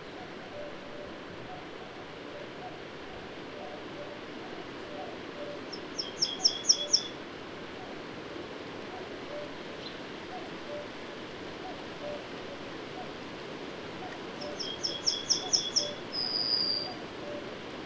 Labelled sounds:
Ortolan Bunting (Emberiza hortulana)
- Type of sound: song